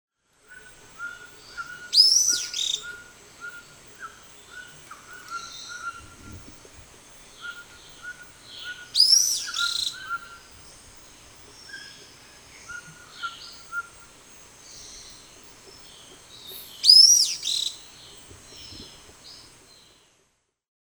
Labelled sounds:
Orange-eyed Flatbill (Tolmomyias traylori)
- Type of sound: call
- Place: Yasuní Research Station, Parque Nacional Yasuní, Orellana, Ecuador
- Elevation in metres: 280
- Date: 2011-01-09 15:10